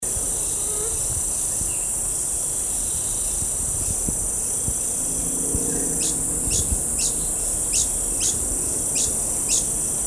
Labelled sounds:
Long-billed Hermit (Phaethornis longirostris)
- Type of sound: song
- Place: La Selva Biological Station, Sarapiqui, Heredia, Costa Rica
- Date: 2010-05-20 15:06